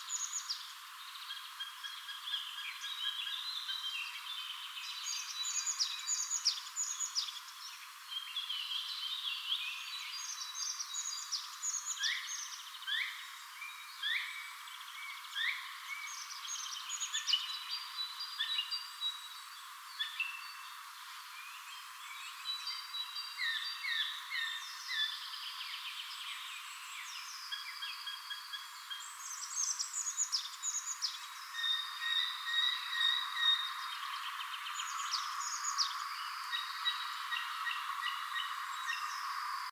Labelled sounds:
Song Thrush (Turdus philomelos)